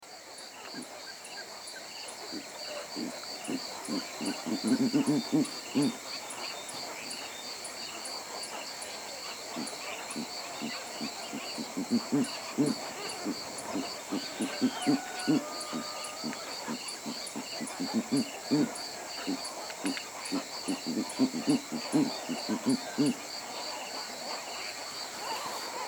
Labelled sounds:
Verreaux's Eagle-Owl (Bubo lacteus)
- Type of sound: song
- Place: Nchorora Spring, Lake Bogoria, Kenya
- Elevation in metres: 1000
- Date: 2018-11-03 03:00